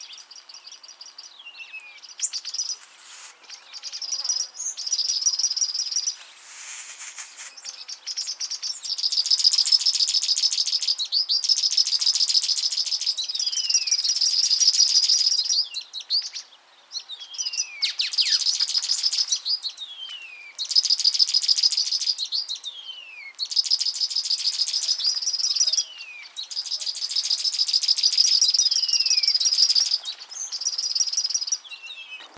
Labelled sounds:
Southern Red Bishop (Euplectes orix)
- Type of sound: song